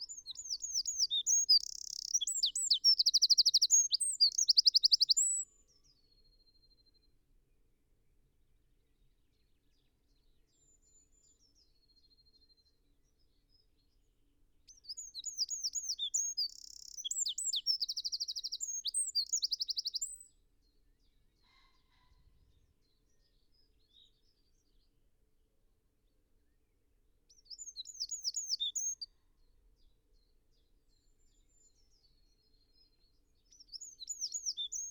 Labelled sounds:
Eurasian Wren (Troglodytes troglodytes)
- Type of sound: song